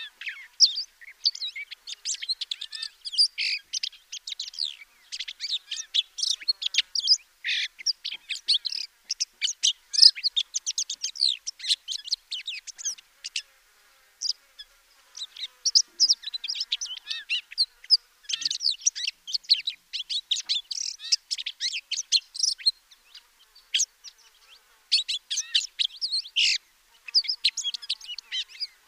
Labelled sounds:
Red-tailed Shrike (Lanius phoenicuroides)
- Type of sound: song